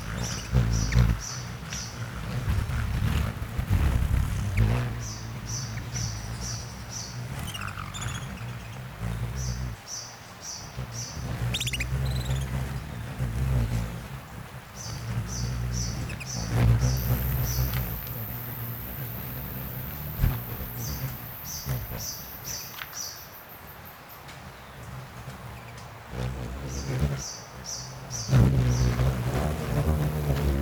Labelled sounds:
White-booted Racket-tail (Ocreatus underwoodii)
- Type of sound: call